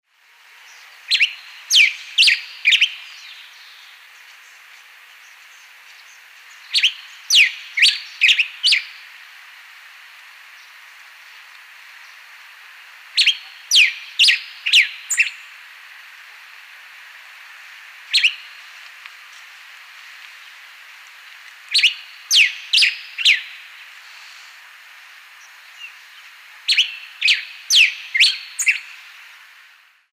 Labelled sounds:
Diuca Finch (Diuca diuca)
- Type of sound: song
- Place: La Quiaca, Jujuy, Argentina